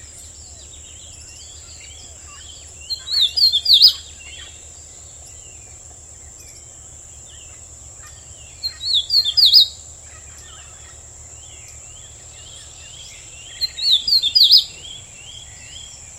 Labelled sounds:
Isthmian Wren (Cantorchilus elutus)
- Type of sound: song